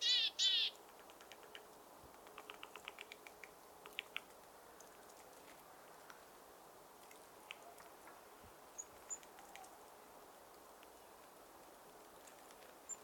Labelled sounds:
Willow Tit (Poecile montanus)